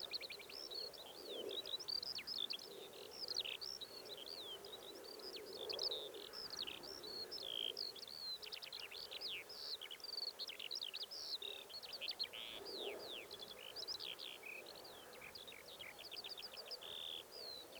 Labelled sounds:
Eurasian Skylark (Alauda arvensis)
- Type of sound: song